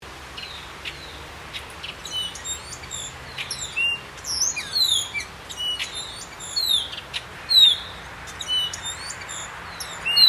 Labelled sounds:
Greyish Baywing (Agelaioides badius)
- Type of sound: call, song
- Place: Parque General San Martin, Mendoza, Capital, Mendoza, Argentina
- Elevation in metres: 800
- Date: 2019-03-20 11:00
- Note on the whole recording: Songs and calls from multiple birds in a group of 15+